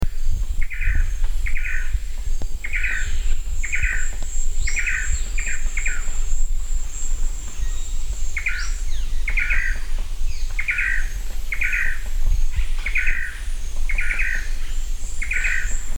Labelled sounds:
Blue-backed Manakin (Chiroxiphia pareola)
- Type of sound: song
- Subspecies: napensis
- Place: Yuturi Lodge, Orellana, Ecuador
- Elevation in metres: 200
- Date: 2003-12-02 13:30
- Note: Song from 2-3 males after playback of female #12889